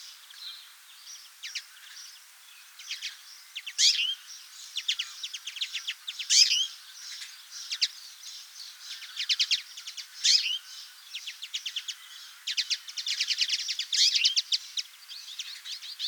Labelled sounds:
Twite (Linaria flavirostris)
- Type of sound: call